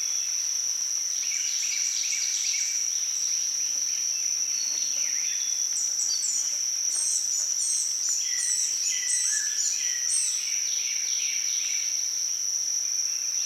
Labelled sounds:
Blue-grey Gnatcatcher (Polioptila caerulea)